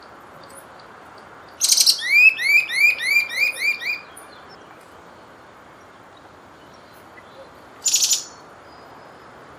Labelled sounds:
Red-billed Scythebill (Campylorhamphus trochilirostris)
- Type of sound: alarm call, song
- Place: Setor Samambaia, mata seca, perto da UFG-Agronomia, Goiânia-Goiás, Brazil
- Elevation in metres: 750
- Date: 2019-09-12 7:02
- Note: Reação contra o PB do caburé (Glaucidium brasilianum)